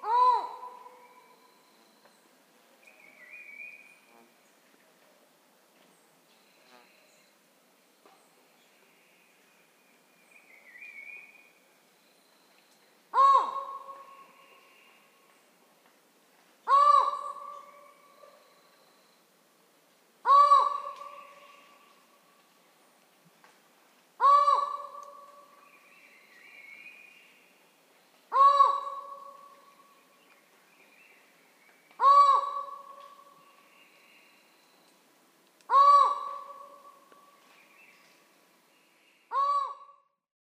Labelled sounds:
Collared Forest Falcon (Micrastur semitorquatus)
- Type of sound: song